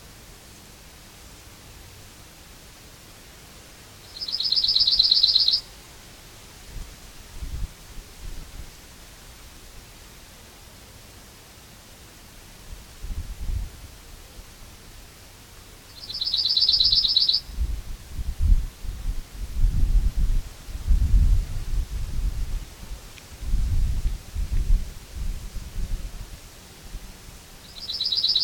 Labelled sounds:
Cirl Bunting (Emberiza cirlus)
- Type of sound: song